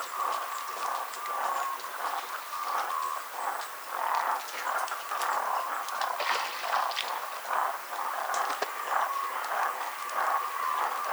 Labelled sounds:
Common Merganser (Mergus merganser)